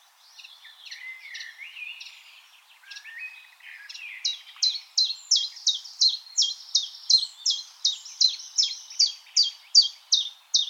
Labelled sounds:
Common Chiffchaff (Phylloscopus collybita)
- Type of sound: song